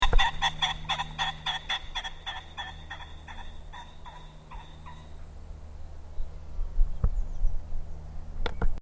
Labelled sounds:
Common Pheasant (Phasianus colchicus)
- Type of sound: alarm call
- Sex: male
- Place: Great Britain, Rutland, England, United Kingdom
- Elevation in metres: 100
- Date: 2019-07-17 10:00
- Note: Alarm call from male flushed from edge of field